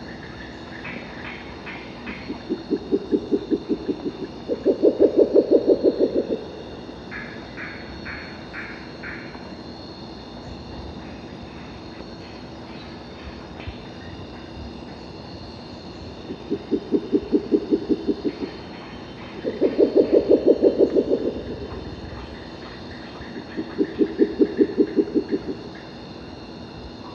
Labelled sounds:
Spectacled Owl (Pulsatrix perspicillata)
- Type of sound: song